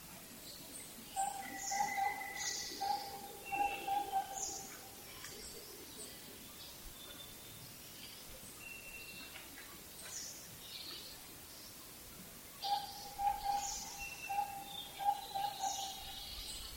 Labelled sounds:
Sunda Owlet (Taenioptynx sylvaticus)
- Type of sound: song
- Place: Mount Kerinci, West Sumatra, Sumatra, Indonesia
- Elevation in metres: 2100
- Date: 2015-02-24 11:30